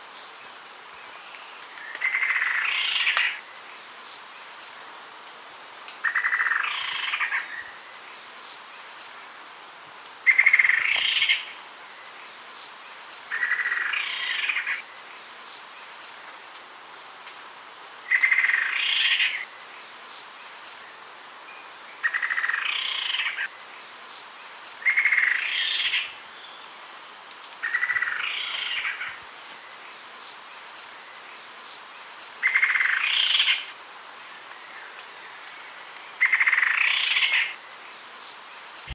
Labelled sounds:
Rusty-winged Antwren (Herpsilochmus frater)
- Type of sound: song